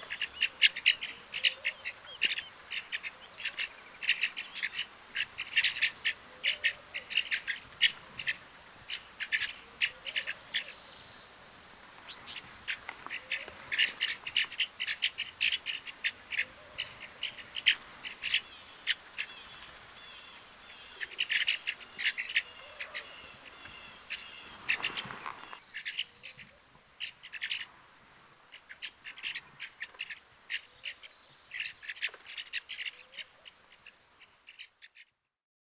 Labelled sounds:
Rock Martin (Ptyonoprogne fuligula)
- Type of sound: call